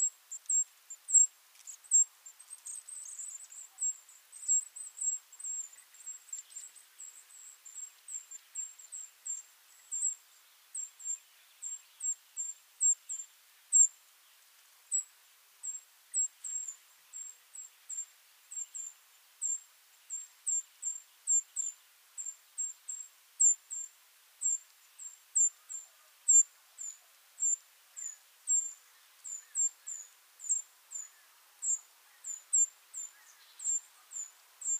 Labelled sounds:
Eurasian Treecreeper (Certhia familiaris)
- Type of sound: call